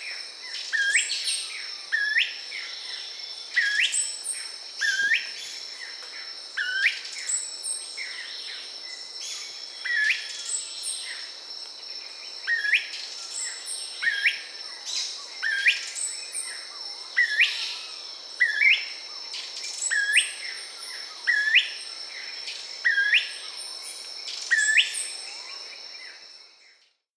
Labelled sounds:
Blue-backed Manakin (Chiroxiphia pareola)